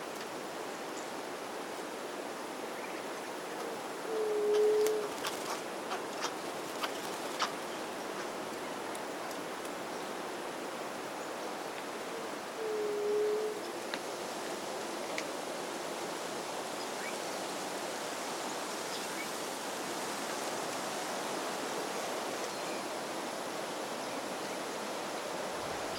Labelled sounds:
White-tipped Dove (Leptotila verreauxi)